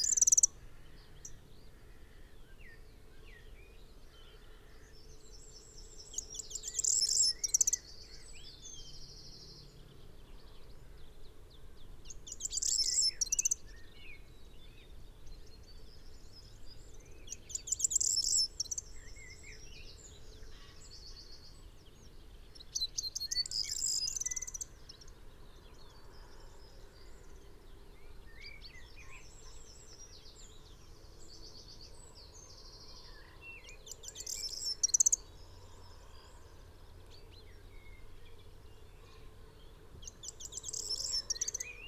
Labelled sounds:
Corn Bunting (Emberiza calandra)
- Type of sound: song